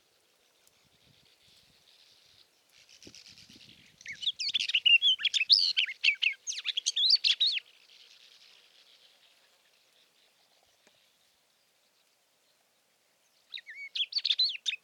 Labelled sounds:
Barred Warbler (Curruca nisoria)
- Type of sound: song